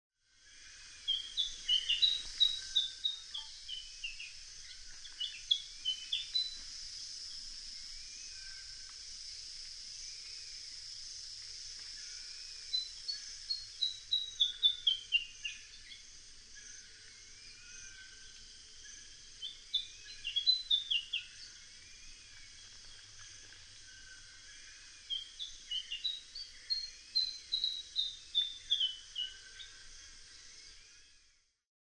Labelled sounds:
Olive Sunbird (Cyanomitra olivacea)
- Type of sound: song
- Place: Bobiri Butterfly Reserve, Ghana
- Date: 2022-03-12 17:30